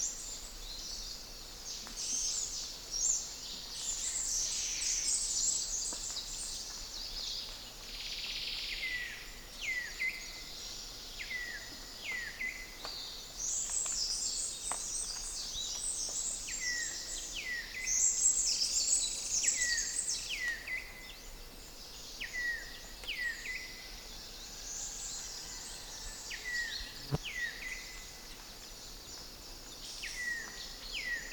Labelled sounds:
African Emerald Cuckoo (Chrysococcyx cupreus)
- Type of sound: song